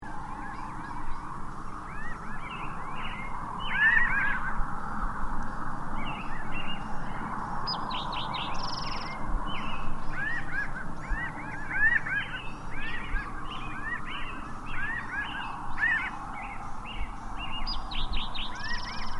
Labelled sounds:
Pinyon Jay (Gymnorhinus cyanocephalus)
- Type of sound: song
- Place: United States Austin city cemetery, Lander Cty, Nevada, United States
- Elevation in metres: 1950
- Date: 2012-06-16 05:05